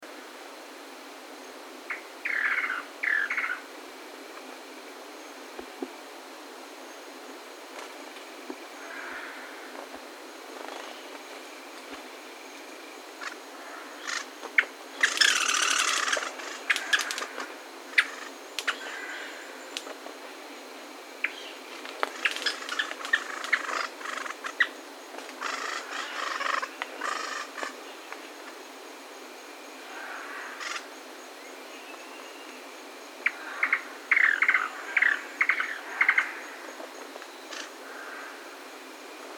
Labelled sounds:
Slaty-headed Tody-Flycatcher (Poecilotriccus sylvia)
- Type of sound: song
- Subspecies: schulzi
- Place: Canaã dos Carajás, Canaã dos Carajás, Pará, Brazil
- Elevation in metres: 240
- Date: 2015-02-01 07:00